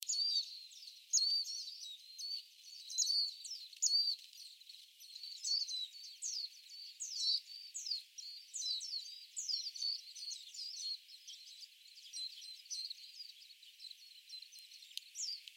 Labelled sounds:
Warbling White-eye (Zosterops japonicus)
- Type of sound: call
- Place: Kahuku, Honolulu County, Hawaii, United States
- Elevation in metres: 0
- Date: 2014-12-27 07:30